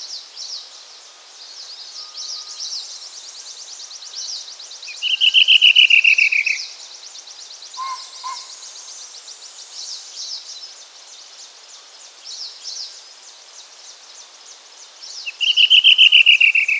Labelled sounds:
Red-flanked Bluetail (Tarsiger cyanurus)
- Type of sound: song